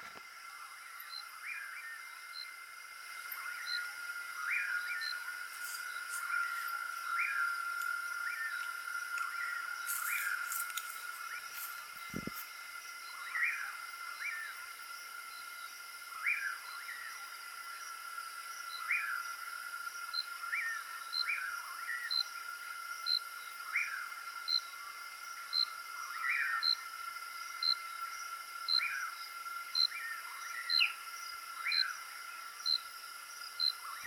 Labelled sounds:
Pauraque (Nyctidromus albicollis)
- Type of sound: song
- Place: Pousada do Parque, Chapada dos Guimares, Mato Grosso, Brazil
- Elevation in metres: 700
- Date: 2019-09-28 05:30